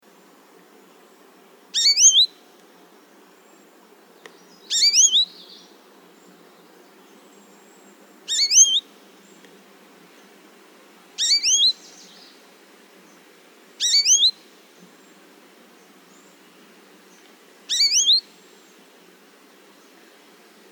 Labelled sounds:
American Goldfinch (Spinus tristis)
- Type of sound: call
- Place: Hanover (near Etna), Grafton County, New Hampshire, United States
- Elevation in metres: 280
- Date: 2019-07-06 11:30